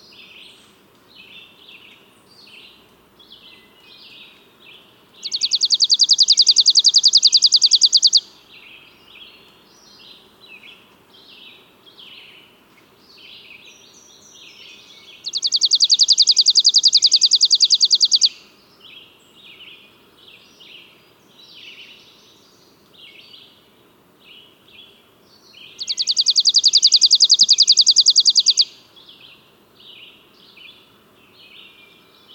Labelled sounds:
Chipping Sparrow (Spizella passerina)
- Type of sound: song